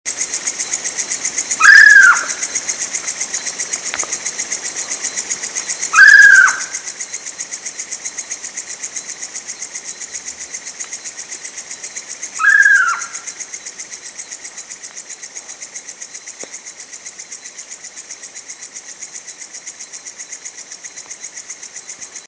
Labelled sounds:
Hodgson's Frogmouth (Batrachostomus hodgsoni)
- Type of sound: song
- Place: Kanpetlet, Mindat, Chin State, Myanmar
- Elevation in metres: 2130
- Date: 2018-04-02 20:00